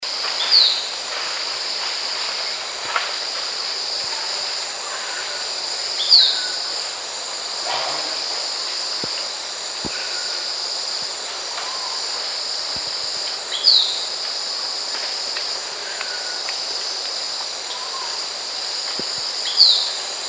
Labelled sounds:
Striolated Manakin (Machaeropterus striolatus)
- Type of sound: song
- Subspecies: striolatus
- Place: Parque Nacional Yasuní, Orellana, Ecuador
- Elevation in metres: 250
- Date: 2001-10-11 09:00